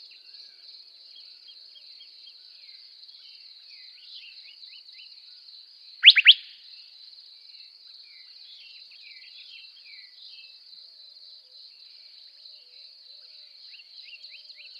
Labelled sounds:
Curve-billed Thrasher (Toxostoma curvirostre)
- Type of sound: call